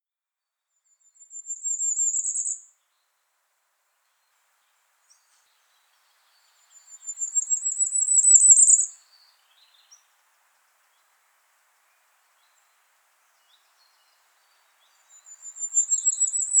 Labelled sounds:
Common Firecrest (Regulus ignicapilla)
- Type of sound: song
- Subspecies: ignicapilla
- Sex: male
- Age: adult
- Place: Hoenderloo, Apeldoorn, Gelderland, Netherlands
- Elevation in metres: 80
- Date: 2022-04-13 08:14
- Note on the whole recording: One of a few good recordings on XC to be honest... It was very hard to find one here that had almost no background noise, other loud singing birds, talking recordist (.....), dogs, trucks etc